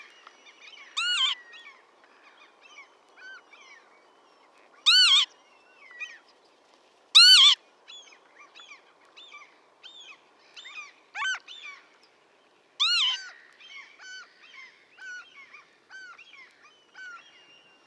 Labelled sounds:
Northern Lapwing (Vanellus vanellus)
- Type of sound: call
- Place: Matsalu National Park, Ridala Parish, Läänemaa, Estonia
- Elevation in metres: 0
- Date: 2020-07-09 08:30